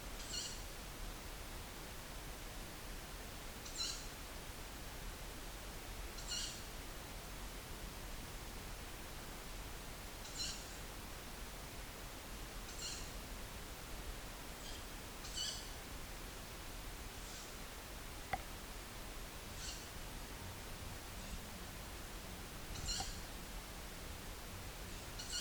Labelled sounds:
Tawny Owl (Strix aluco)
- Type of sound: begging call